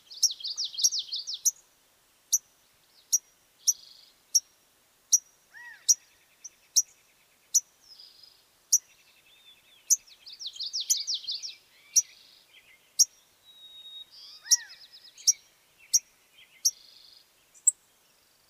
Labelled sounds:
White-crowned Sparrow (Zonotrichia leucophrys)
- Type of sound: call